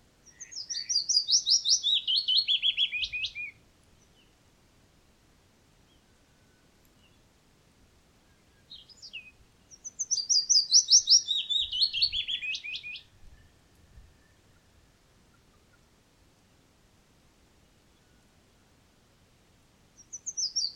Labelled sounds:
Willow Warbler (Phylloscopus trochilus)
- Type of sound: song